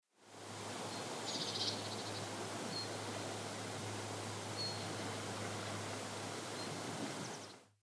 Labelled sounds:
Common Chiffchaff (Phylloscopus collybita)
- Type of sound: call
- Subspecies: tristis
- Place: Fågelsundet, Tierp, Uppsala län, Sweden
- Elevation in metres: 0
- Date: 2015-10-14 07:17